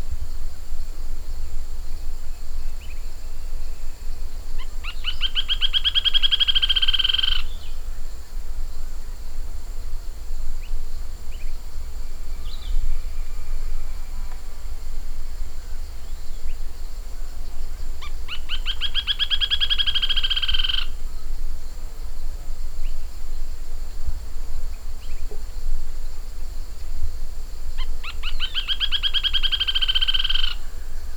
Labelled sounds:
Cinereous-breasted Spinetail (Synallaxis hypospodia)
- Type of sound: song